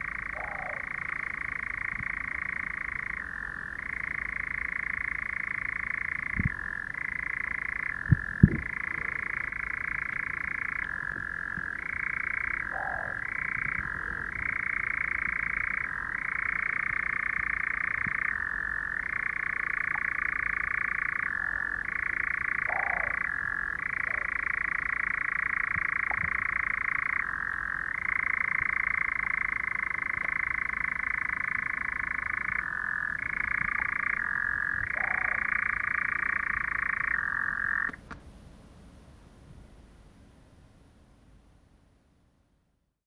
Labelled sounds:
European Nightjar (Caprimulgus europaeus)
- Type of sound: song